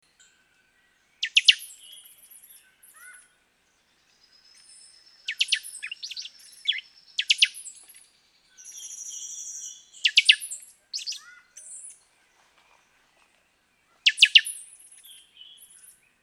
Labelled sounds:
Buffy-fronted Seedeater (Sporophila frontalis)
- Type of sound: call
- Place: Intervales State Park, Sao Paolo, Brazil
- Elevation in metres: 850
- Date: 2014-09-30 16:30
- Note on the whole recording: song from the same bird as in XC200626, in response to playback